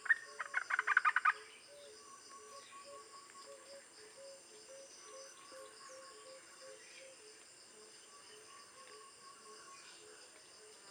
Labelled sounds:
Western Nicator (Nicator chloris)
- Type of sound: song